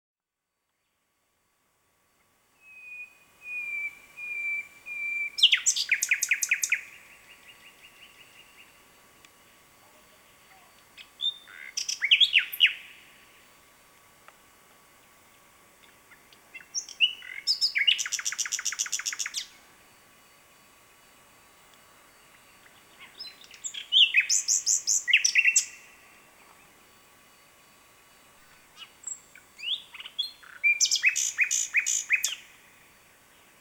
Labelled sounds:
Common Nightingale (Luscinia megarhynchos)
- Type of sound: song
- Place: Uckermark (near Boitzenburger Land), Brandenburg, Germany
- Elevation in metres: 80
- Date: 2006-05-06 23:00